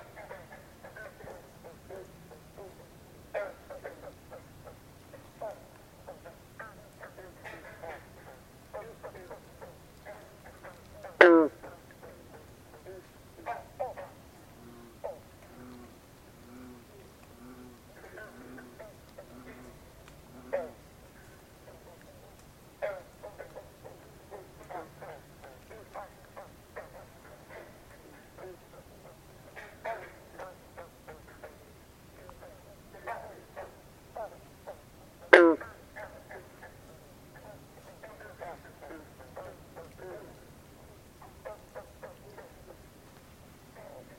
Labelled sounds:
Bronze Frog (Aquarana clamitans)
- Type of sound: advertisement call